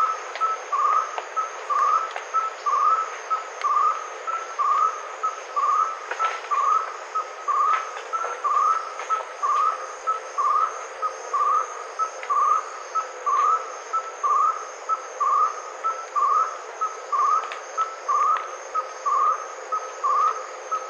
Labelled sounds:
Chestnut-headed Crake (Rufirallus castaneiceps)
- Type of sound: song